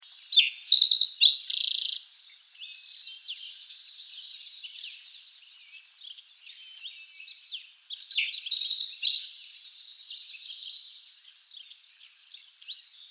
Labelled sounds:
Spotted Towhee (Pipilo maculatus)
- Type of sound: dawn song
- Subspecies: montanus
- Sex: male
- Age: adult
- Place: Pinery Canyon, Chiricahua Mountains, Cochise County, Arizona, United States
- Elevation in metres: 2100
- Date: 2020-06-25 05:12
- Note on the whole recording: 15 m up on exposed perch on a branch of a dead tree in a burn area; different from any recorded before (no 2 today)